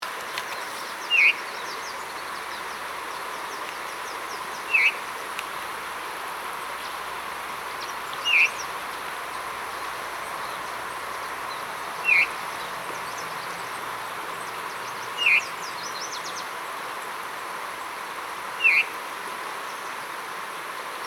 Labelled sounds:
Veery (Catharus fuscescens)
- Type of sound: call
- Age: adult
- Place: Gunnison County, Colorado, United States
- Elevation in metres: 2500
- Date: 2020-07-19 08:00
- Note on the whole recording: About 5m away in riparian willow thicket